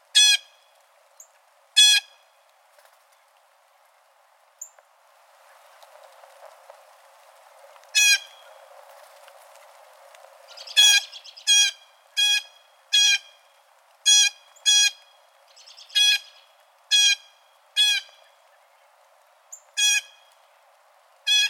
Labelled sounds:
Blue Jay (Cyanocitta cristata)
- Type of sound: call